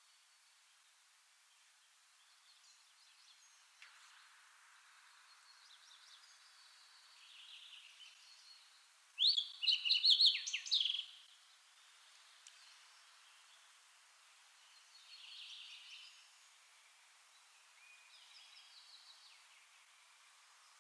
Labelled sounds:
Thick-billed Fox Sparrow (Passerella megarhyncha)
- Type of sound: song